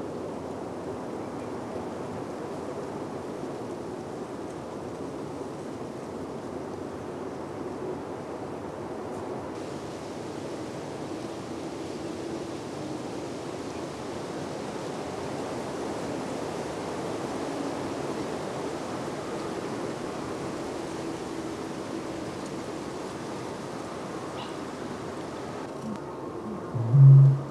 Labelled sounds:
Eurasian Bittern (Botaurus stellaris)
- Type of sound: song